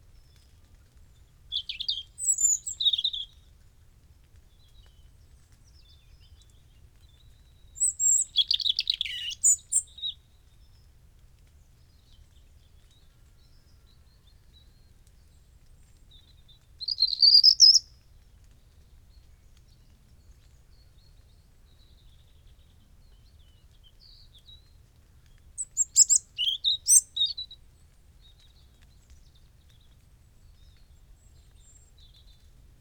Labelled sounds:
European Robin (Erithacus rubecula)
- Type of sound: song